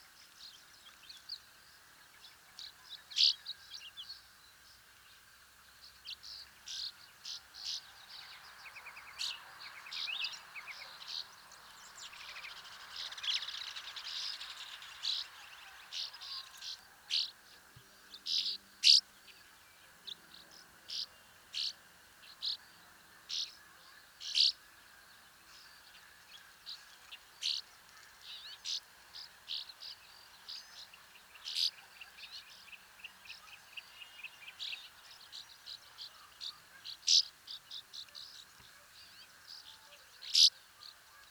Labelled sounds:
Northern Rough-winged Swallow (Stelgidopteryx serripennis)
- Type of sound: flight call